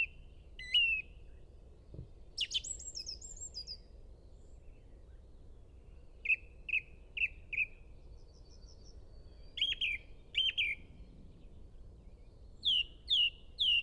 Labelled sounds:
Song Thrush (Turdus philomelos)
- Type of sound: song